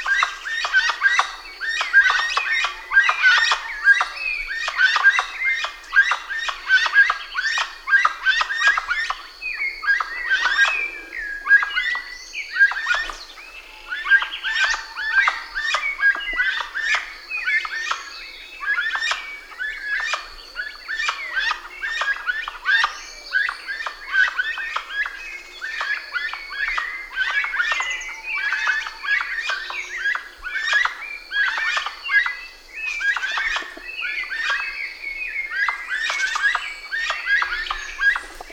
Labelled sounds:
Grey-headed Chachalaca (Ortalis cinereiceps)
- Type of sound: call